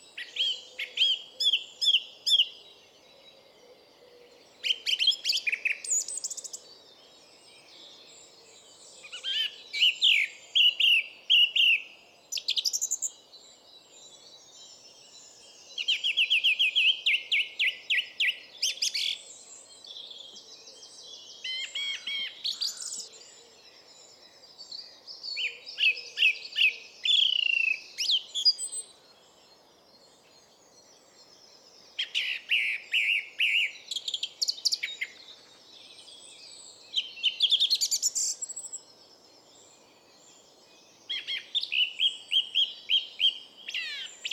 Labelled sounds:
Song Thrush (Turdus philomelos)
- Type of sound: song